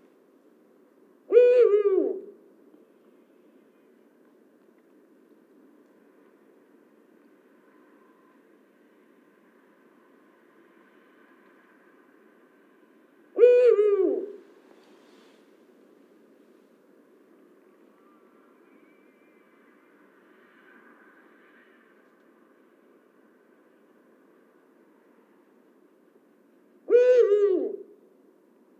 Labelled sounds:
Eurasian Eagle-Owl (Bubo bubo)
- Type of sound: song